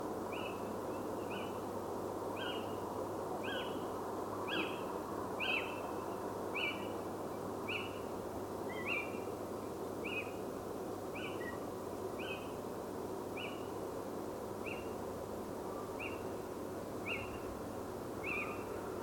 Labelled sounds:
Little Owl (Athene noctua)
- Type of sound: song
- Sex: male
- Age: adult
- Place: Coudray, Mayenne, Pays de la Loire, France
- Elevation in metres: 70
- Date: 2021-03-27 23:30